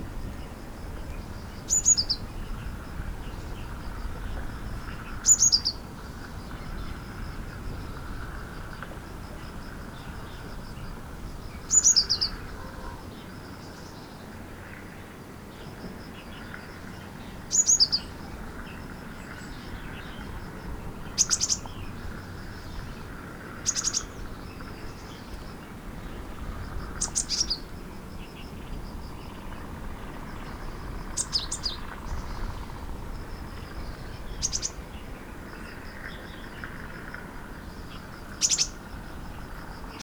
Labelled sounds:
Japanese Tit (Parus minor)
- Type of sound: call